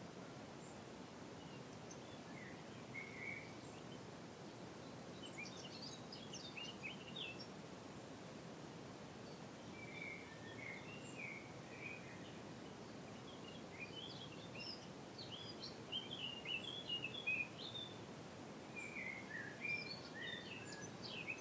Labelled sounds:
Eurasian Blackcap (Sylvia atricapilla)